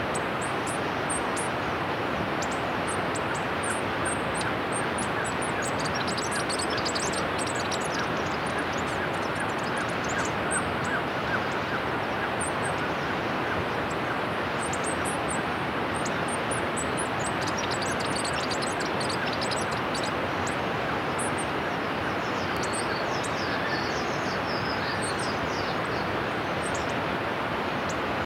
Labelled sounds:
Black-headed Hemispingus (Pseudospingus verticalis)
- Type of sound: call, song
- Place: Napo: 4.5 km below Oyacachi, Ecuador
- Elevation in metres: 3050
- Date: 1997-04-03